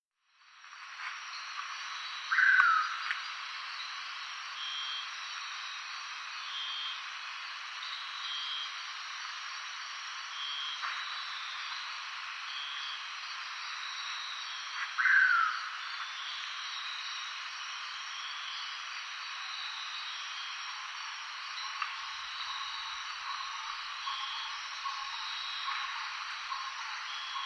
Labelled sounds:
Ocellated Poorwill (Nyctiphrynus ocellatus)
- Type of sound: song
- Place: Pantiacolla Lodge, Madre de Dios, Peru
- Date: 2009-07-26 18:00
- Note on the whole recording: ID certainty 100%. (Archiv. tape 545 side A track 17 seq. A)